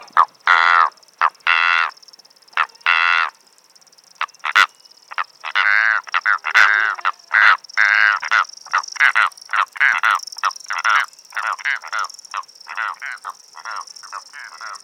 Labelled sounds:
Blue Korhaan (Eupodotis caerulescens)
- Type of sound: call
- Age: adult
- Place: Emthanjeni Local Municipality, Bo-Karoo, Northern Cape, South Africa
- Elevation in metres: 1300
- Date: 2020-10-17 09:30
- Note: Calling from the Karoo shrublands